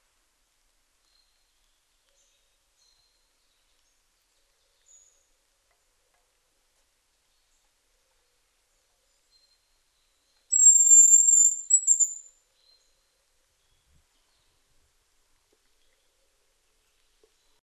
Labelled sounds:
Hazel Grouse (Tetrastes bonasia)